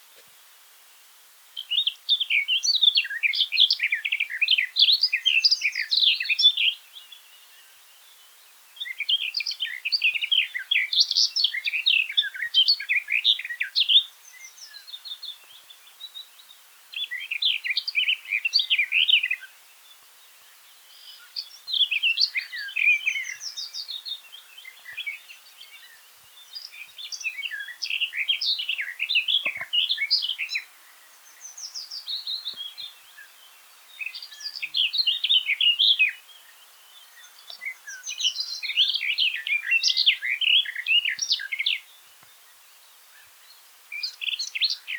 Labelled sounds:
Garden Warbler (Sylvia borin)
- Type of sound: song
- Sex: male
- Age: adult
- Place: Gmina Podegrodzie (near Stary Sącz), nowosądecki, Małopolskie, Poland
- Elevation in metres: 300
- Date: 2020-06-20 08:30